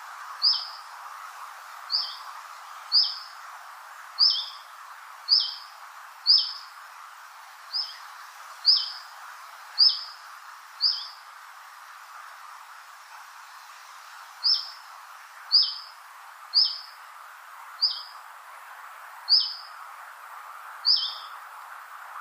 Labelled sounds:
Common Chiffchaff (Phylloscopus collybita)
- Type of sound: call